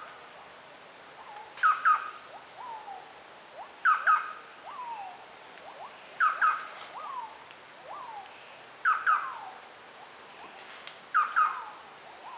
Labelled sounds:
Orange-breasted Trogon (Harpactes oreskios)
- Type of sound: call